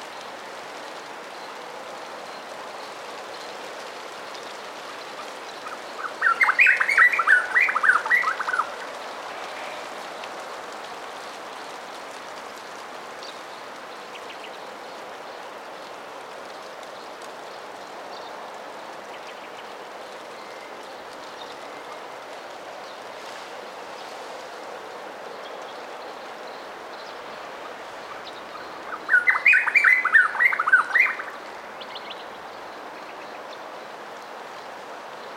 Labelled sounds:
Varied Honeyeater (Gavicalis versicolor)
- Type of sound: song